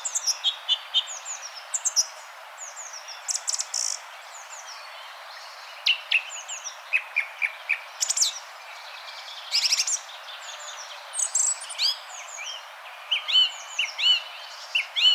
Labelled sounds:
Song Thrush (Turdus philomelos)
- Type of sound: song